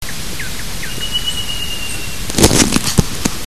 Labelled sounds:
Slaty-crowned Antpitta (Grallaricula nana)
- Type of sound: Song
- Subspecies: hallsi
- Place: Lepipuerto, Serrania de los Yariguies, Colombia
- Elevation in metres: 2900